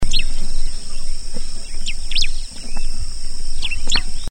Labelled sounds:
Bristled Grassbird (Schoenicola striatus)
- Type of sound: song
- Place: Kaziranga National Park, Assam near park entrance, India
- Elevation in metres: 80
- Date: 2011-04-13 06:40